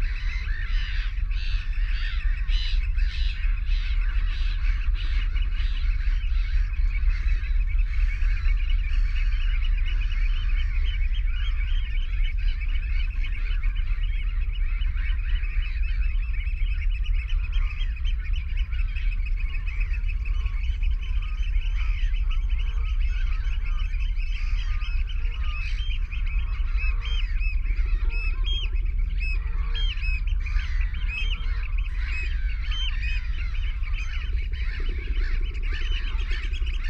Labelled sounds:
Black-headed Gull (Chroicocephalus ridibundus)
- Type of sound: call